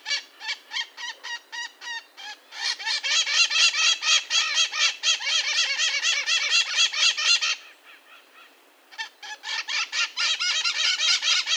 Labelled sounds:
White-eyed Parakeet (Psittacara leucophthalmus)
- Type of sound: song